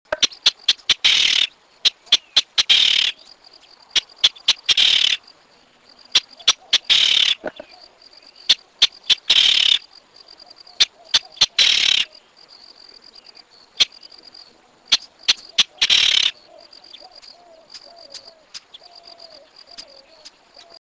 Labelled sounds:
Ridgway's Rail (Rallus obsoletus)
- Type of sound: call
- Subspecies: yumanensis
- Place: Guadalupe Victoria, Nayarit, Mexico
- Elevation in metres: 0
- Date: 2014-06-17 06:30
- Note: excellent photos obtained by Mark Stackhouse